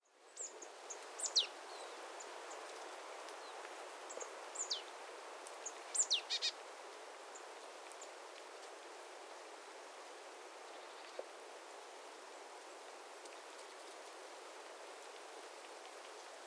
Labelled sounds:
Marsh Tit (Poecile palustris)
- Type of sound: call
- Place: Gmina Żmigród (near Łapczyce), trzebnicki, Województwo dolnośląskie, Poland
- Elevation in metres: 90
- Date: 2019-12-28 11:20